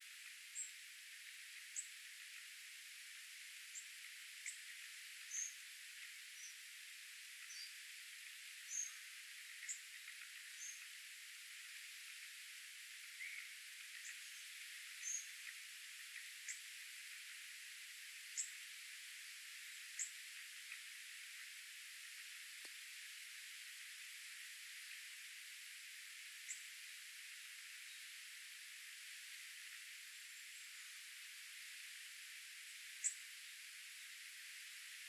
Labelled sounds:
Hawfinch (Coccothraustes coccothraustes)
- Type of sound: call, song
- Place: Siebentischwald, Augsburg, Bavarian Swabia, Bavaria, Germany
- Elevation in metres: 500
- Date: 2015-01-24 09:30